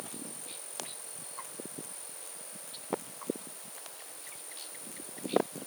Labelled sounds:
Dickcissel (Spiza americana)
- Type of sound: flight call
- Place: Privanzas Los Mochis Ahome, Sinaloa, Mexico
- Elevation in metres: 10
- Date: 2019-09-22 08:00
- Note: moto g5 plus con app Recforge II